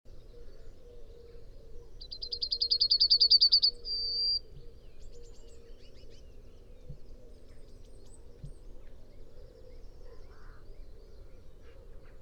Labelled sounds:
Yellowhammer (Emberiza citrinella)
- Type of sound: song
- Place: Knockabbey, Louth, County Louth, Ireland
- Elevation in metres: 40
- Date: 2021-07-17 06:00